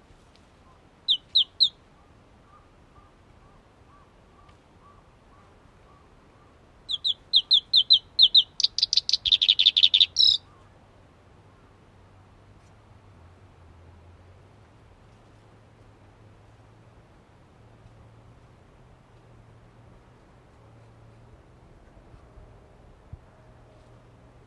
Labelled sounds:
Black-browed Reed Warbler (Acrocephalus bistrigiceps)
- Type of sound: song